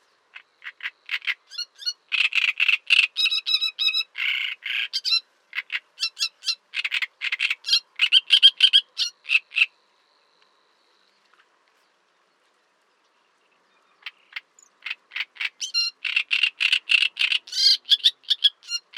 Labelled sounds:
Great Reed Warbler (Acrocephalus arundinaceus)
- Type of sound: song